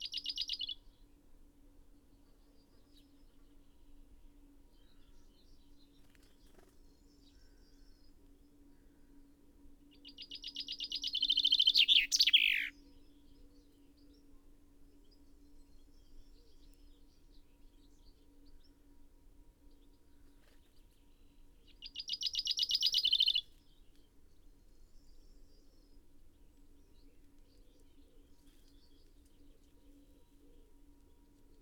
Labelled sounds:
Common Chaffinch (Fringilla coelebs)
- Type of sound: song
- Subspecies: coelebs
- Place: Ryedale District (near Helperthorpe), North Yorkshire, England, United Kingdom
- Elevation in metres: 80
- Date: 2018-07-03 04:42